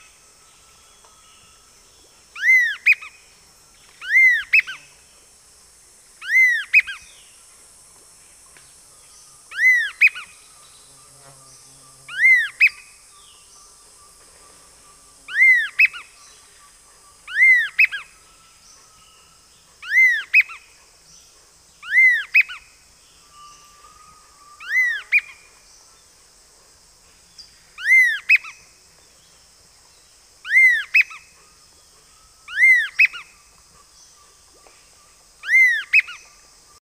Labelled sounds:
White-rumped Sirystes (Sirystes albocinereus)
- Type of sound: song